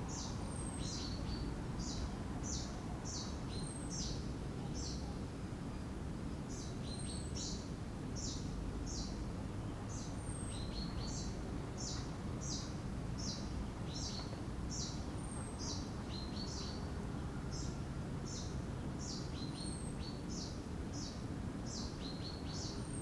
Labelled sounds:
Greenish Warbler (Phylloscopus trochiloides)
- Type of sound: call